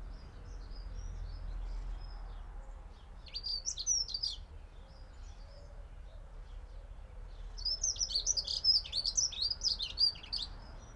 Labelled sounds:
Dunnock (Prunella modularis)
- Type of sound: song